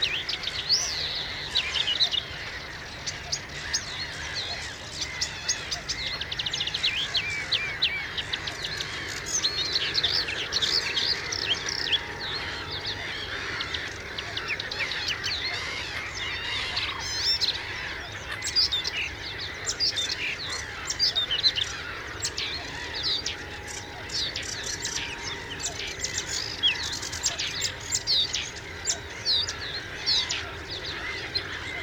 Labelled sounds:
Paddyfield Warbler (Acrocephalus agricola)
- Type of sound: song